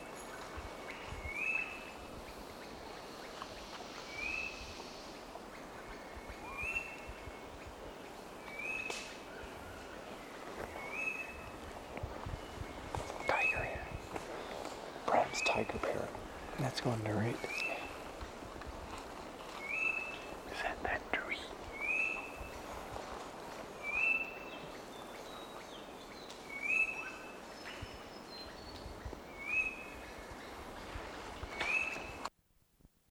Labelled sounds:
Brehm's Tiger Parrot (Psittacella brehmii)
- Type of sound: call